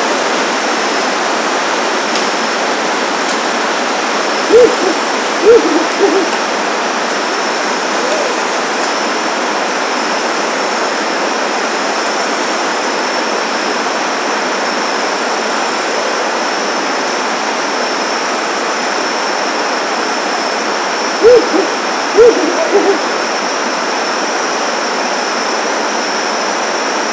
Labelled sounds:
African Wood Owl (Strix woodfordii)
- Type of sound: song